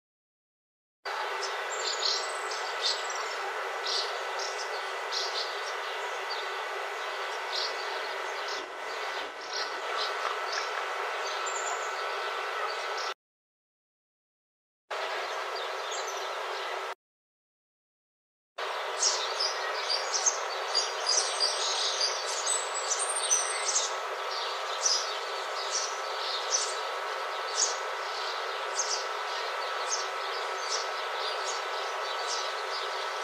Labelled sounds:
Little Swift (Apus affinis)
- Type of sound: flight call